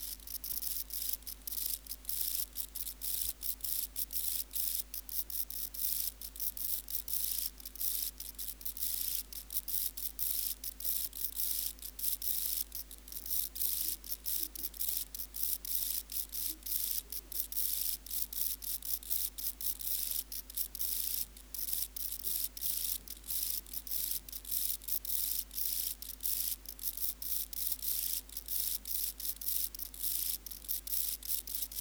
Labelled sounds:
Chorthippus karelini
- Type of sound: courtship song